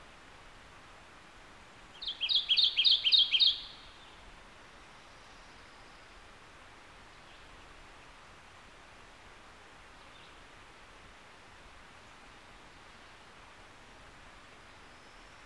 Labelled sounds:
Kentucky Warbler (Geothlypis formosa)
- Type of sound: song